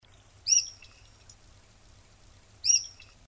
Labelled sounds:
Cliff Flycatcher (Hirundinea ferruginea)
- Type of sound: call
- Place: Florencia, Caquetá, Colombia
- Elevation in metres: 1400
- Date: 2020-06-11 13:00